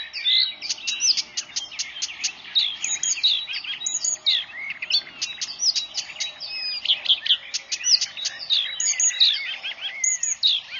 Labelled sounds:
Blyth's Reed Warbler (Acrocephalus dumetorum)